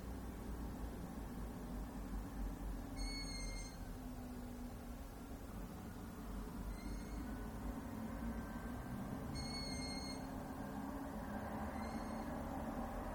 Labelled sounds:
Long-eared Owl (Asio otus)
- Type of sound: begging call